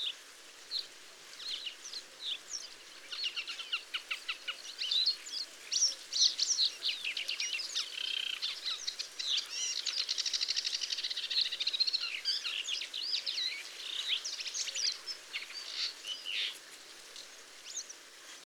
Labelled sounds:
Paddyfield Warbler (Acrocephalus agricola)
- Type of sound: song